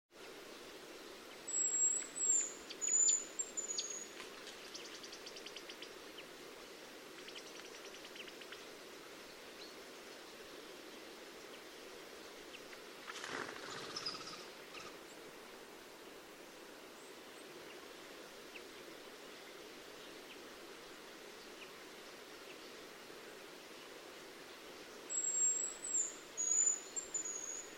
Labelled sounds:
Hazel Grouse (Tetrastes bonasia)
- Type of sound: alarm call, song
- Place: Tivedens National Park, Västergötland, Sweden
- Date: 2010-10-02 09:42
- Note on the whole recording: Song of male and alarm call and wingflap from female